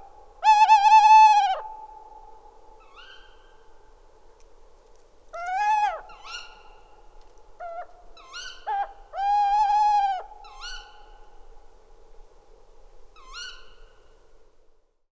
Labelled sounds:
Tawny Owl (Strix aluco)